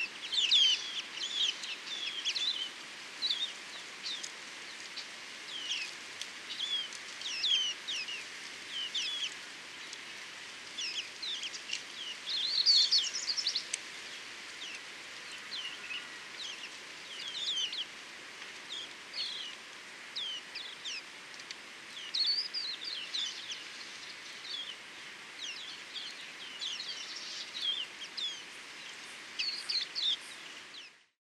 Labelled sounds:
Southern Yellow White-eye (Zosterops anderssoni)
- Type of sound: call